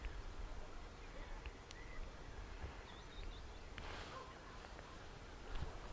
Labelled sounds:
Green Sandpiper (Tringa ochropus)
- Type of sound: alarm call, call, flight call
- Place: Gmina Kęty (near Malec), Powiat oświęcimski, Małopolskie, Poland
- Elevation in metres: 260
- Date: 2022-04-16 18:35
- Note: habitat: fishponds